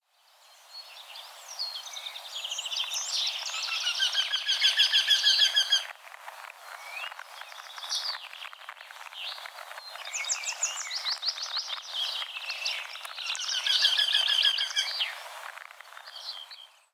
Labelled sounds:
Eurasian Wryneck (Jynx torquilla)
- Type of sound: song
- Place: Undisclosed location near Arnhem, Gelderland (rare and sensitive species), Netherlands
- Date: 2014-04-26
- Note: Unfortunately it was a windy day, so quite some interference (partly cut off by high-pass filtering). Bird was close by. Recording modified: high-pass filtering, noise removal